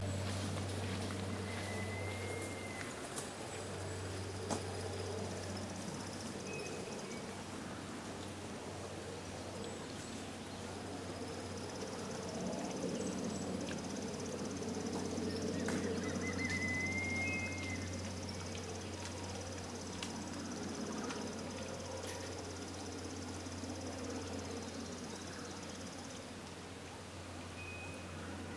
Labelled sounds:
Mountain Serpent Eagle (Spilornis kinabaluensis)
- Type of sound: call
- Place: Mount Kinabalu, Jalan Kinabalu, Sabah, Malaysia
- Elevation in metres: 1800
- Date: 2013-11-28 08:00